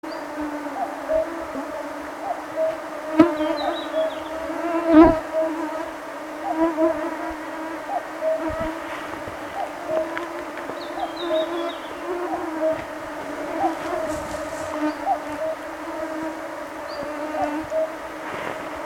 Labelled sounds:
Red-flanked Bluetail (Tarsiger cyanurus)
- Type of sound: song
- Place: Momskiy Natsional'nyy Ulus, Sakha Republic, Russian Federation
- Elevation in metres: 360
- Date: 2021-06-21 08:00